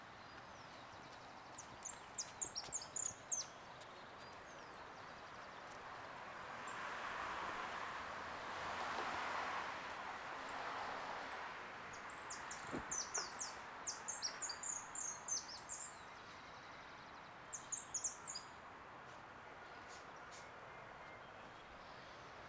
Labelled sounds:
Saffron Finch (Sicalis flaveola)
- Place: Buenos Aires, Comuna 1, Buenos Aires, Argentina
- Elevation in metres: 10
- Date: 2022-12-02 07:00